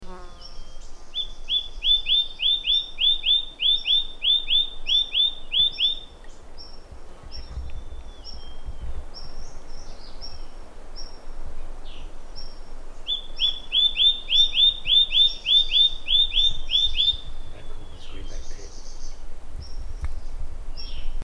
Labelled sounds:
Green-backed Tit (Parus monticolus)
- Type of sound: call
- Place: Mandala Pass, Arunachal Pradesh, India
- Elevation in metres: 3000
- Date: 2012-04-20 11:30
- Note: Natural calls. Two cuts pasted together